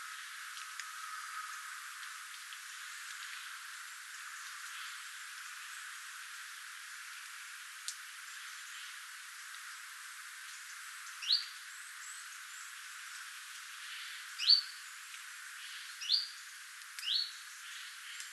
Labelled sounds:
Common Chiffchaff (Phylloscopus collybita)
- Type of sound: call